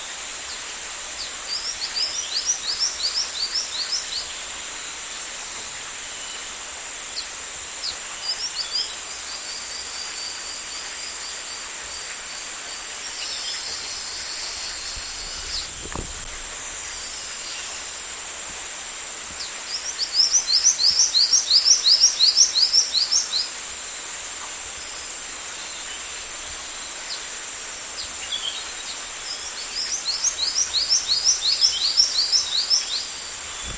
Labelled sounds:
Black-winged Flycatcher-shrike (Hemipus hirundinaceus)
- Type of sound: song
- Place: Tabin Wildlife Preserve, Lahad Datu, Sabah, Malaysia
- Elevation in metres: 280
- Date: 2013-08-24 10:00
- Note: Might be a two bird scenario here. I did see Green Iora where this sound was coming from but I'm not convinced